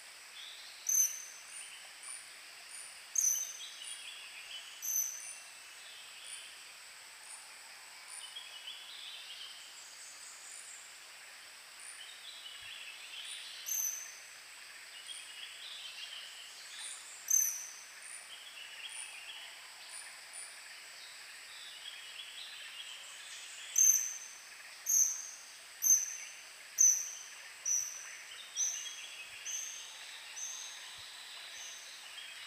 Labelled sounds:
Blue-banded Kingfisher (Alcedo euryzona)
- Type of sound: call, flight call
- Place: Bukit Wang Recreational Forest (near Jitra), Kedah, Malaysia
- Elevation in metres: 130
- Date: 2023-04-03 07:30